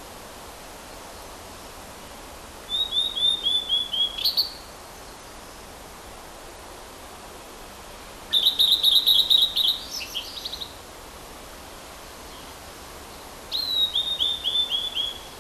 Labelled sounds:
Blue-and-white Flycatcher (Cyanoptila cyanomelana)
- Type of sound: song